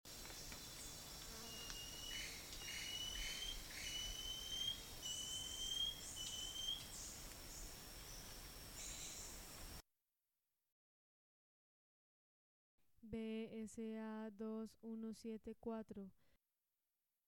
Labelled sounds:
Banded Antbird (Dichrozona cincta)